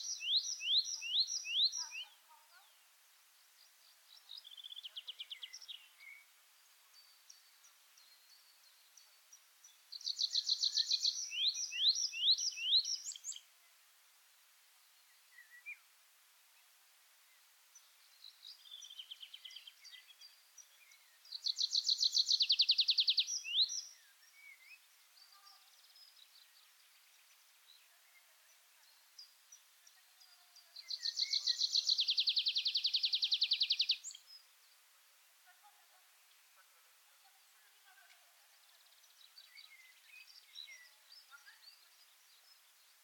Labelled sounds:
Tree Pipit (Anthus trivialis)
- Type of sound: song